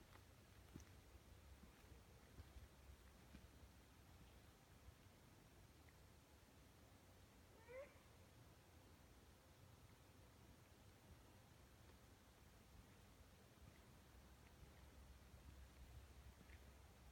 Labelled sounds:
Great Horned Owl (Bubo virginianus)
- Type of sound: call